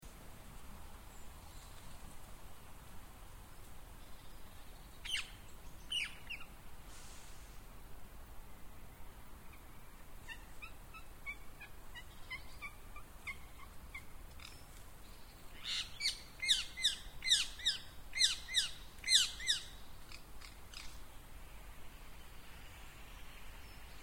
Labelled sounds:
Rose-ringed Parakeet (Psittacula krameri)
- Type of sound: call, song
- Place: Cromvliet, Rijswijk, ZH, Netherlands
- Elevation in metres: -3
- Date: 2009-07-04 9:00